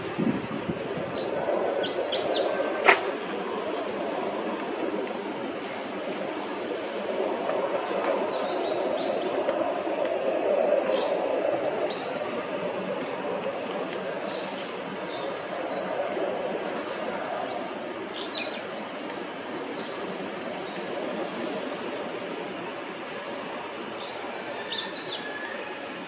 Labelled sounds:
European Robin (Erithacus rubecula)
- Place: Venezia, Città Metropolitana di Venezia, Veneto, Italy
- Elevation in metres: 0
- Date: 2022-10-11 10:30